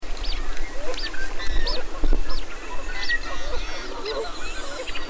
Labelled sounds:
Blåvingeand (Anas discors)
- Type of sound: call
- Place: 3 km south of Fishing Lake, SK, Canada
- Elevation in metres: 3
- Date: 2013-05-21 07:50
- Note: male; poor recording Recorded on a Marantz PMD661 recorder using a Sennheiser ME66 microphone